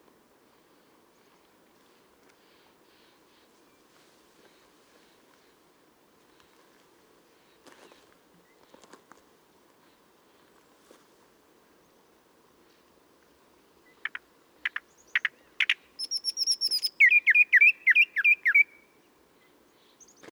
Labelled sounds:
Chilean Mockingbird (Mimus thenca)
- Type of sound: song